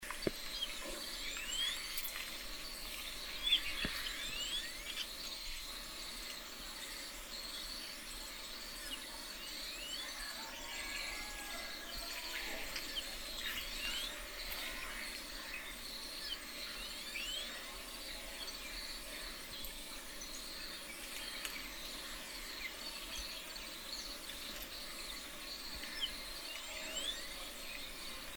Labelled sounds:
Black-throated Munia (Lonchura kelaarti)
- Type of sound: song
- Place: Betki-Khandola, North Goa, Goa, India
- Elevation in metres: 50
- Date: 2015-09-19 10:00
- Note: Flock of 5-6 birds was frequently visiting a bamboo bush 2 birds were singing